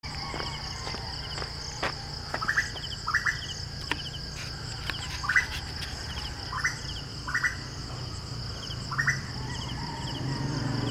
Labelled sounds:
Asian Koel (Eudynamys scolopaceus)
- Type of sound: alarm call
- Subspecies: corvinus
- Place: Puerto Galera, Oriental Mindoro, MIMAROPA, Philippines
- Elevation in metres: 340
- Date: 2016-10-18 07:00